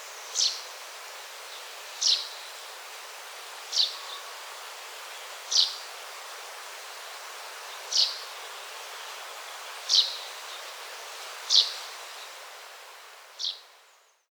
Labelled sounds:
Common Chaffinch (Fringilla coelebs)